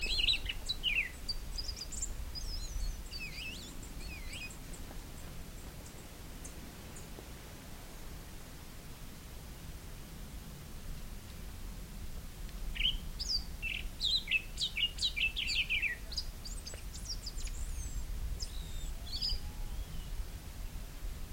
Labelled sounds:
Yellow-legged Thrush (Turdus flavipes)
- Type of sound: song
- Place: Ocaña, Agua de la Virgen, Cerro de la virgen, Norte de Santander, Colombia
- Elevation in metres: 1600
- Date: 2005-07-27 16:59